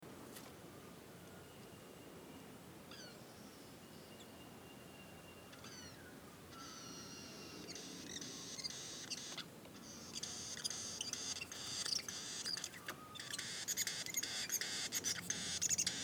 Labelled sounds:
Regent Bowerbird (Sericulus chrysocephalus)
- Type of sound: song, Likely an immature practice bower, with immature practice song
- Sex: male
- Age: juvenile
- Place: Lynwood, NSW, Australia
- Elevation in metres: 170
- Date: 2022-10-15 08:00
- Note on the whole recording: microphones placed 10cm above ground on vines, 20cm apart, 40 cm from the bower. This was a subadult male (similar plumage to female but yellow bill), female at times in attendance. Bower was decorated with macadamia nut shells and green leaves and shells were held up in presentation to female. A dance of sorts was performed with spread wings and bobbing. Female entered at the opposite end of the bower avenue. Bower located under clump of lantana vine in a degraded regrowth remnant corridor (mixed rainforest and weed species ) 20 metres wide and 500metres long, between 2 macadamia nut orchards and quite close to a road. Low cut filters used to reduce traffic and farm machinery noise. Bird returned regularly to the bower throughout the day. PS: Subsequent observation of this bower over several days, revealed that only immature birds and subadult males attended, at least 3 different individuals and no adult males seen: this is likely a “practice bower” built by young birds (as seen in Satin Bowerbirds) and used singly or in groups to practice bower building and performance/decoration including dance display and song. Vocalisations were extremely low levels as if signalling to the bird itself or an immediately adjacent partner in or near the bower. This was a continuous recording, no edits